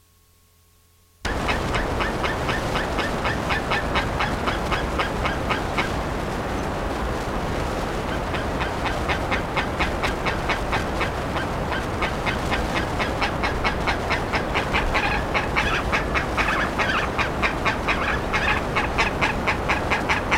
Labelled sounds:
Andean Guan (Penelope montagnii)
- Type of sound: call